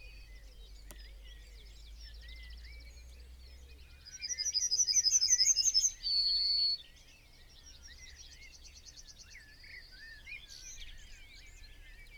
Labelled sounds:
Yellowhammer (Emberiza citrinella)
- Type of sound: song